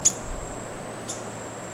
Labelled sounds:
Bronze-tailed Plumeleteer (Chalybura urochrysia)
- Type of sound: flight call
- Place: La Chocoana, Guachalito, Nuquí, Chocó, Colombia
- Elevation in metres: 30